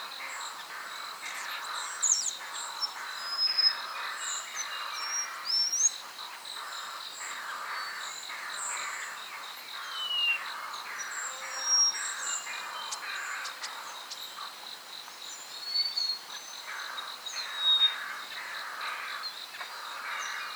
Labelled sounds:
Rufous-headed Tailorbird (Phyllergates heterolaemus)